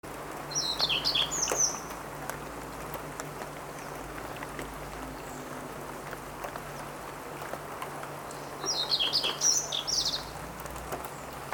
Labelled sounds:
Common Redstart (Phoenicurus phoenicurus)
- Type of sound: song
- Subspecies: samamisicus
- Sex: male
- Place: Abchasia, Pizunda, Georgia
- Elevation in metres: 80
- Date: 2014-08-20 06:30